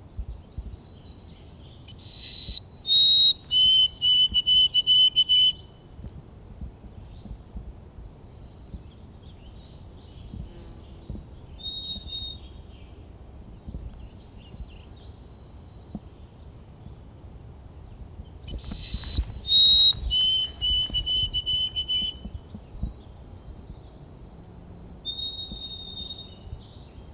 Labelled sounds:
White-throated Sparrow (Zonotrichia albicollis)
- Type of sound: song